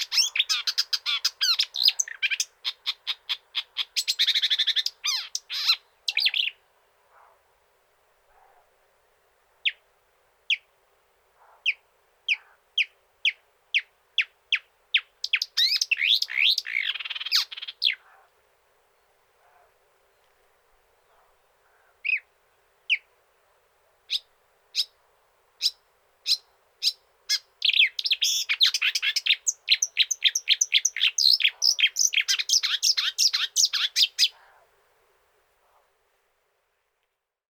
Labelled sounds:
Marsh Warbler (Acrocephalus palustris)
- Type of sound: song